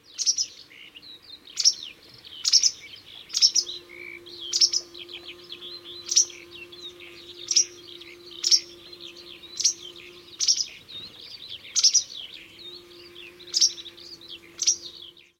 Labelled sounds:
White Wagtail (Motacilla alba)
- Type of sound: call
- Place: Appuljärvi, Vehmaa, Vakka-Suomi, Finland
- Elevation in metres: 30
- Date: 2007-06-29 07:00